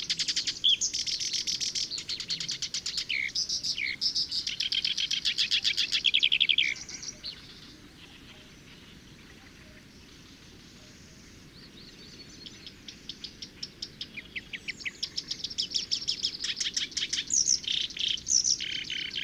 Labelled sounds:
Black-browed Reed Warbler (Acrocephalus bistrigiceps)
- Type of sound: song